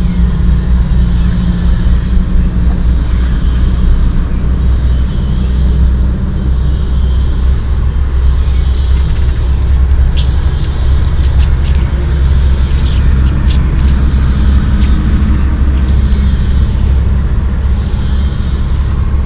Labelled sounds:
Scaly-breasted Hummingbird (Phaeochroa cuvierii)
- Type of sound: song